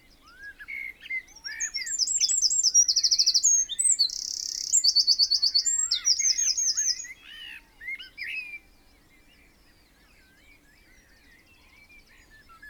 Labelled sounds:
Common Blackbird (Turdus merula)